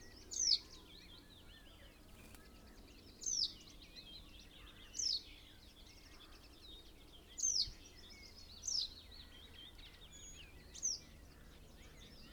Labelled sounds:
Western Yellow Wagtail (Motacilla flava)